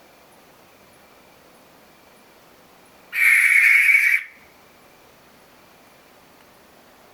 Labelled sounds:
Western Barn Owl (Tyto alba)
- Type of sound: call, nocturnal call
- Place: Marjal dels Moros (Sagunt), Valencia, Comunidad Valenciana, Spain
- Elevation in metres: 0
- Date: 2020-06-09 02:22